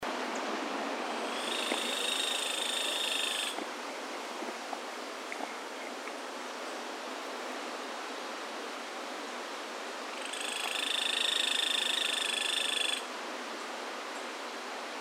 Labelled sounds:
Golden-olive Woodpecker (Colaptes rubiginosus)
- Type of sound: song
- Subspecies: meridiensis
- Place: Guamitas, PN Henri Pittier, Aragua, Venezuela
- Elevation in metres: 800
- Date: 2008-01-29 06:25
- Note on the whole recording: Natural rattle song. Same individual had been giving the dry 'dzink' notes as well (similar to my cut from Barinas)